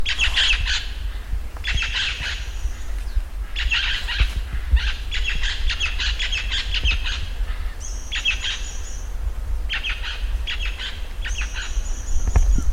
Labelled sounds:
Scaly-headed Parrot (Pionus maximiliani)
- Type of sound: flight call
- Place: Trilha dos Tropeiros, Siderópolis, Santa Catarina, Brazil
- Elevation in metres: 250
- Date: 2015-08-30 16:00
- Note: Submontane forest. Cutted and amplified